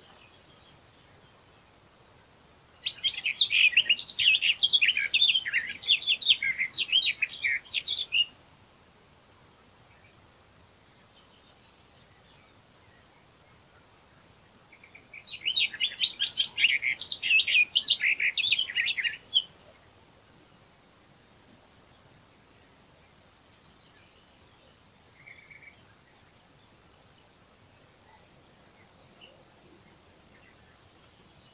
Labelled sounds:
Barred Warbler (Curruca nisoria)
- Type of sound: song